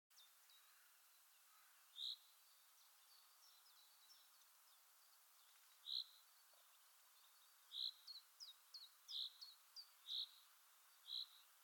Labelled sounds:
Common Chaffinch (Fringilla coelebs)
- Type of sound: call, cri de pluie
- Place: La Porte-du-Der, Haute-Marne, Grand Est, France
- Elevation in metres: 130
- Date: 2021-04-17 10:30
- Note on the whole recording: Filtre passe-haut utilisé. Spécimen posé et situé dans une haie bocagère, entourée de champs cultivés. Météo ensoleillée